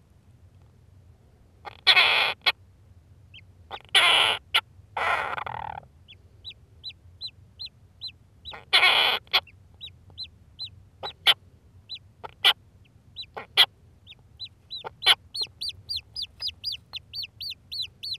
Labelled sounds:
European Storm Petrel (Hydrobates pelagicus)
- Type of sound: begging call, call
- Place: Møre og Romsdal, Norway
- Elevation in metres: 25
- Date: 2015-09-12 01:00
- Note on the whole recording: Begging chick with responding adult on nest